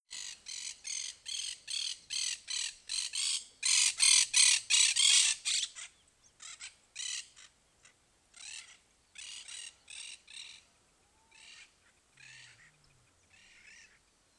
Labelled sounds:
Monk Parakeet (Myiopsitta monachus)
- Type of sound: flight call
- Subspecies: monachus
- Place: Barra do Quaraí, Rio Grande do Sul, Brazil
- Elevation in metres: 50
- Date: 2023-07-27